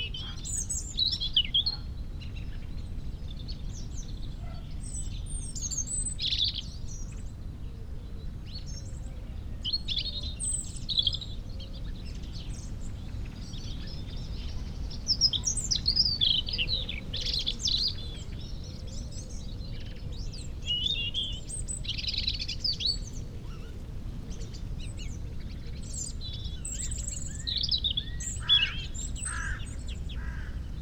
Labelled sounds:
European Robin (Erithacus rubecula)
- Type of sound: song